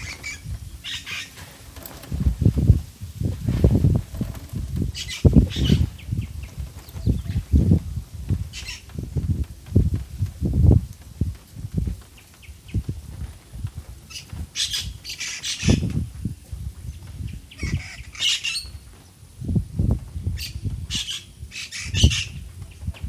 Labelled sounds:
Short-tailed Parrot (Graydidascalus brachyurus)